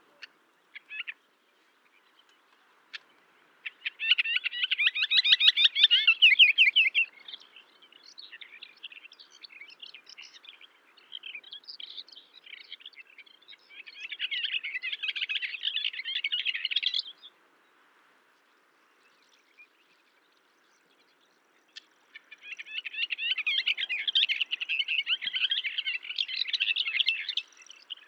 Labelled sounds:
Booted Warbler (Iduna caligata)